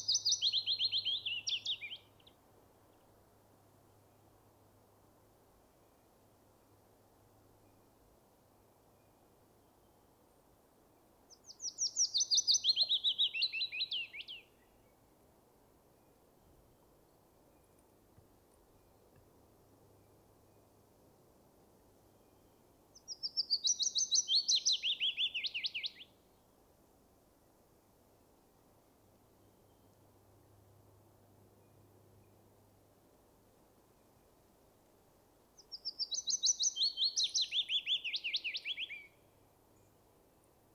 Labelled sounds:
Willow Warbler (Phylloscopus trochilus)
- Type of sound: song